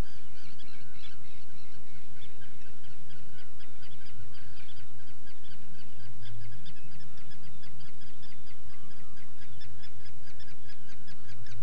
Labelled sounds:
Common Tern (Sterna hirundo)
- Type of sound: flight call